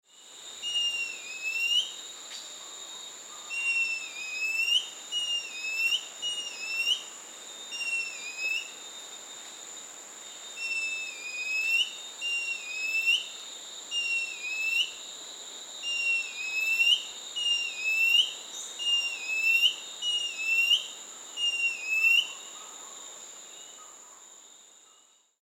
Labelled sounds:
Cinereous Mourner (Laniocera hypopyrra)
- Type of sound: song
- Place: French Guiana Awala-Yalimapo, Coswine, French Guiana
- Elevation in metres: 9
- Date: 2010-01-14